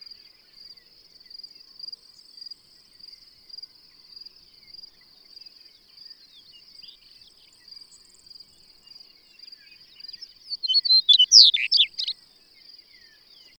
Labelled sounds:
Chestnut-collared Longspur (Calcarius ornatus)
- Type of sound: song